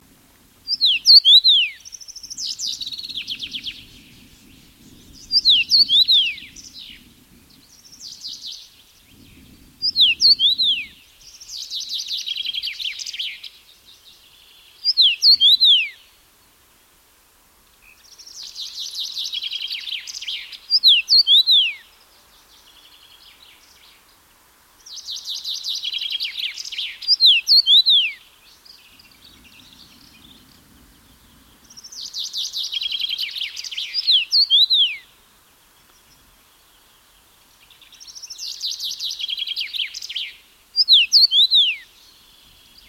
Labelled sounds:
Common Rosefinch (Carpodacus erythrinus)
- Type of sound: song
- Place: Neringa, Lithuania
- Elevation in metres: 0
- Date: 2005-05-26 10:30